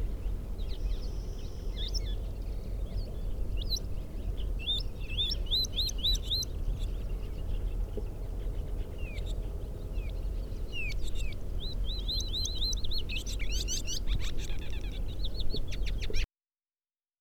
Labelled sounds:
Ethiopian Swallow (Hirundo aethiopica)